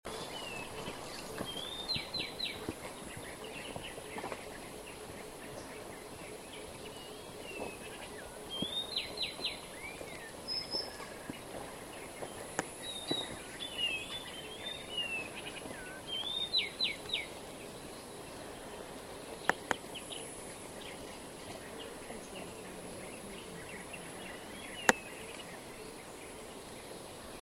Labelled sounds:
Mountain Yellow Warbler (Iduna similis)
- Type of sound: song
- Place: Mubwindi trail, Ruhija, Bwindi Impenetrable Forest, Uganda
- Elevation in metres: 2200
- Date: 2014-06-08 10:00